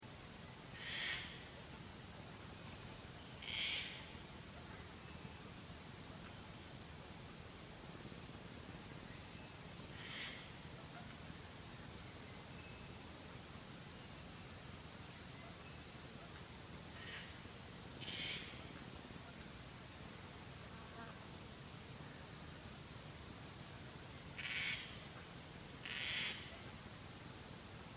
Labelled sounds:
Gang-gang Cockatoo (Callocephalon fimbriatum)
- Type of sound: call
- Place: Bellawongarah, NSW, Australia
- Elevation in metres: 420
- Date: 2011-12-23 11:52
- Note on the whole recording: Immature bird mainly heard, with both parents in background